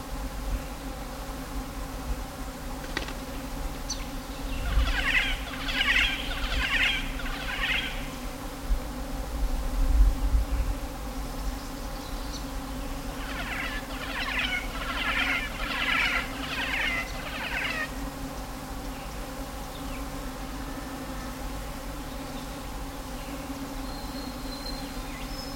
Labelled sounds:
Black-faced Cuckooshrike (Coracina novaehollandiae)
- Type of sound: call